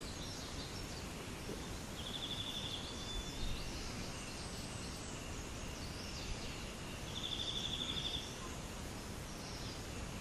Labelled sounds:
Chestnut-vented Nuthatch (Sitta nagaensis)
- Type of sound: song
- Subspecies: montium
- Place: San Sả Hồ, Sa Pa, Lao Cai, Vietnam
- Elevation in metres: 2100
- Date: 2019-04-12 07:30